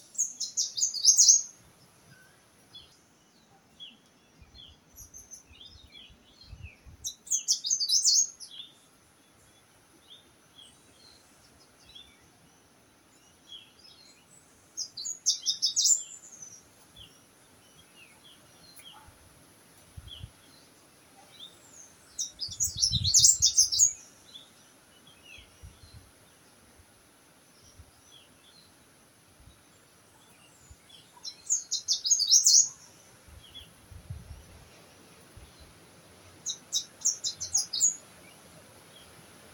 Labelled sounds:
Chestnut-capped Warbler (Basileuterus delattrii)
- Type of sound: song
- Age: adult
- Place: El Valle de Antón, Coclé Province, Panama
- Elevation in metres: 600
- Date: 2022-03-29 07:58